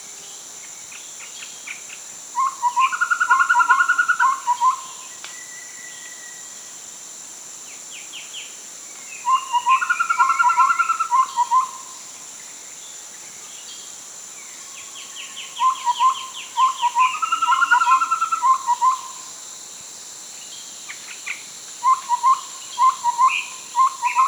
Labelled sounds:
Chestnut-rumped Babbler (Stachyris maculata)